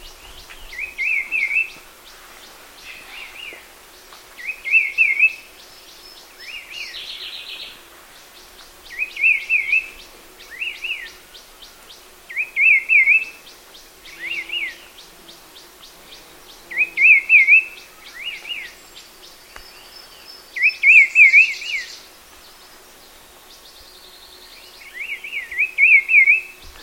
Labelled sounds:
Elliot's Laughingthrush (Trochalopteron elliotii)
- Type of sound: song
- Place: Foping Nature Reserve, Qinling Mountains, Shaanxi, China
- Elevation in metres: 1600
- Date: 2015-05-27 08:30